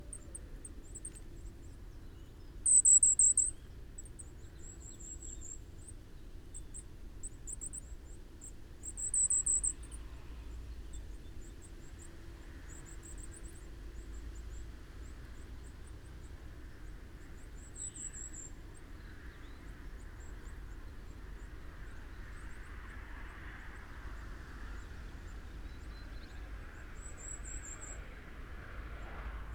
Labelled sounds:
Goldcrest (Regulus regulus)
- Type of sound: call
- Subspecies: regulus
- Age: adult
- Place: Ryedale District, (near Helperthorpe), North Yorkshire, England, United Kingdom
- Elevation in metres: 80
- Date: 2019-10-09 08:16
- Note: Goldcrest call ... parabolic ... not filtered ... background noise